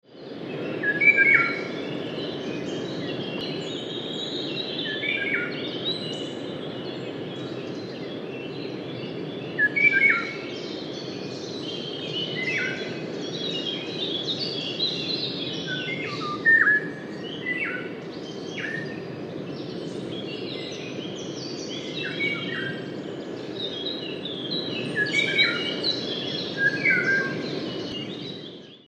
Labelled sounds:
Eurasian Golden Oriole (Oriolus oriolus)
- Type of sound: song
- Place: Rhine at Kirschgartshausen, Germany
- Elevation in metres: 97
- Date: 2011-05-14 08:00
- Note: Two males singing in the tops of high poplars .Recording equipment: Tascam HD P2, Telinga Pro7 Stereo Dat Mic